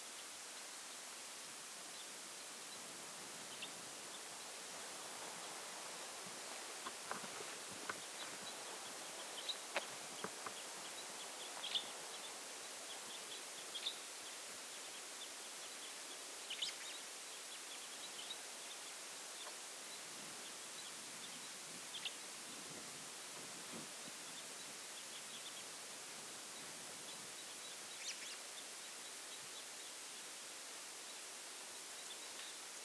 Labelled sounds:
Red Crossbill (Loxia curvirostra)
- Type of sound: call